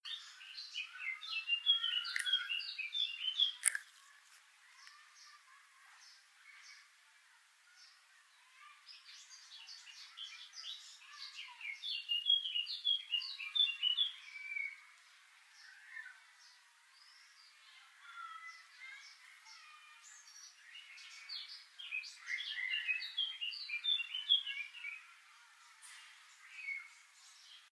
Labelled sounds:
Eurasian Blackcap (Sylvia atricapilla)
- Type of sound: song
- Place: Chania, Crete, Crete, Greece
- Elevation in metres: 10
- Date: 2016-05-26 09:30